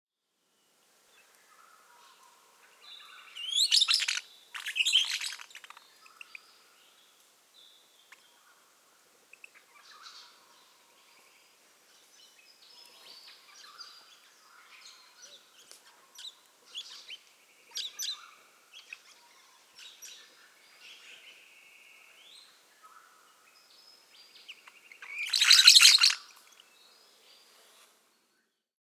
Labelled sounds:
Red-rumped Parrot (Psephotus haematonotus)
- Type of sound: call, song
- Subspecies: haematonotus
- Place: The Pilliga, New South Wales, Australia
- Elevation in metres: 320
- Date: 2020-06-27 09:00